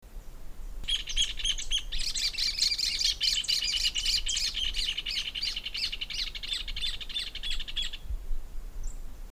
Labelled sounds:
Rufous Hornero (Furnarius rufus)
- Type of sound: song
- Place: Centro, Angelina, Santa Catarina, Brazil
- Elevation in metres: 430
- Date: 2010-01-31 12:35